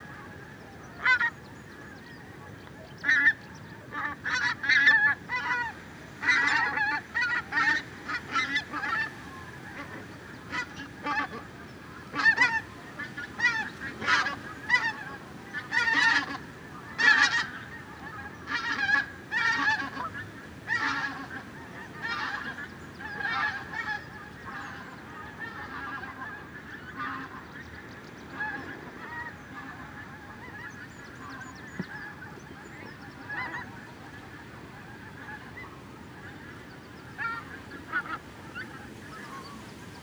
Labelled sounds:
Pink-footed Goose (Anser brachyrhynchus)
- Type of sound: flight call
- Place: Faxfleet, East Riding of Yorkshire, England, United Kingdom
- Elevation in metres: 0
- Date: 2022-11-16 07:00
- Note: flight calls from small flock; unmodified recording